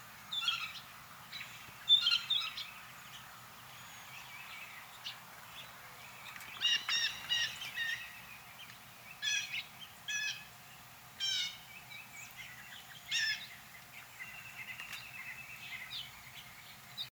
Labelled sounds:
Blue Jay (Cyanocitta cristata)
- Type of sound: call